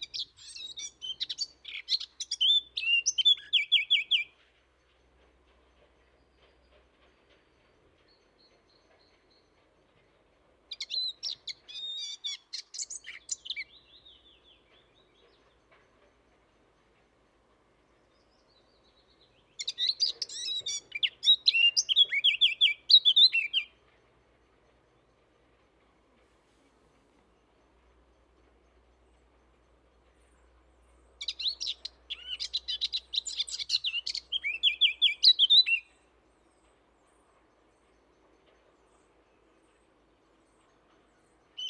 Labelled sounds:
Eurasian Blackcap (Sylvia atricapilla)
- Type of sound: song